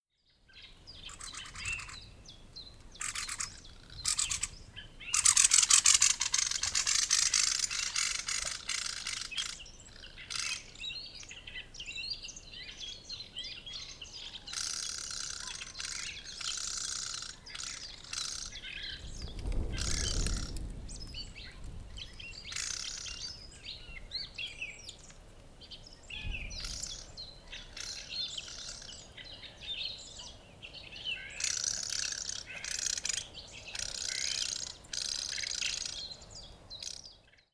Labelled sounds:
Mistle Thrush (Turdus viscivorus)
- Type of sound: alarm call
- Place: Älgnäs, Skellefteå Municipality, Västerbottens län, Sweden
- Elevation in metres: 20
- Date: 2020-05-15 16:30